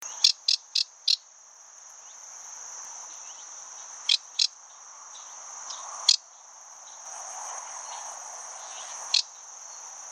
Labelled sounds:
Masked Shrike (Lanius nubicus)
- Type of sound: call
- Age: juvenile
- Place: Batumi, Batumi Municipality, Adjara, Georgia
- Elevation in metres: 10
- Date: 2023-09-19 11:30